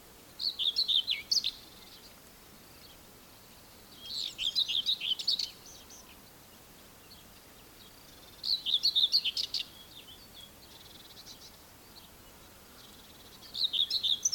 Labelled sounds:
Common Whitethroat (Curruca communis)
- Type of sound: song